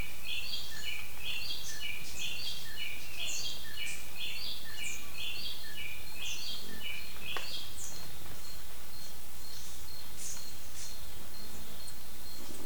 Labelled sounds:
Grey-breasted Wood Wren (Henicorhina leucophrys)
- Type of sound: song